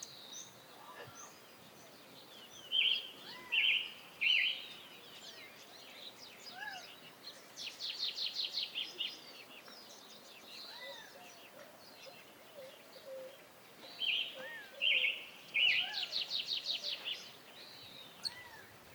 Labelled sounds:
Flame-colored Tanager (Piranga bidentata)
- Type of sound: song